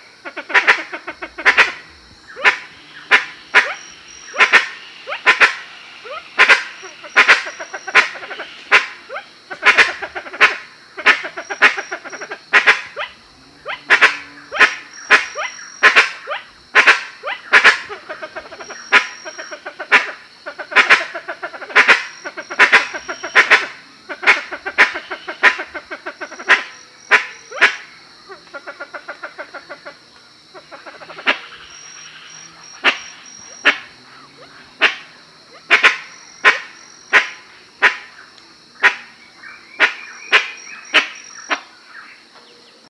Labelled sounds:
Chaco Chachalaca (Ortalis canicollis)